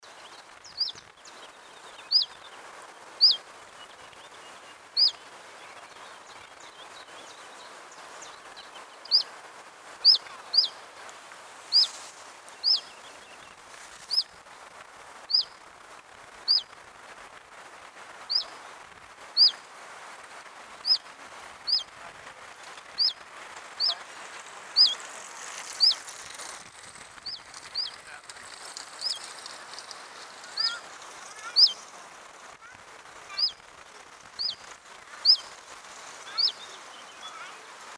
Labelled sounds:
Common Chiffchaff (Phylloscopus collybita)
- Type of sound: call
- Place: Castricum, Castricum, Noord-Holland, Netherlands
- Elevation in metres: 10
- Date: 2017-04-15 16:24